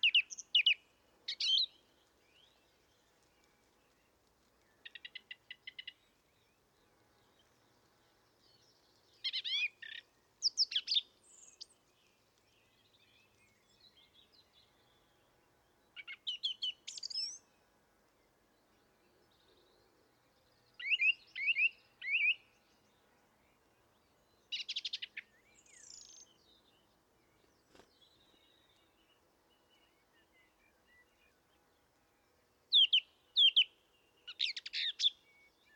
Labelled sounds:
Song Thrush (Turdus philomelos)
- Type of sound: song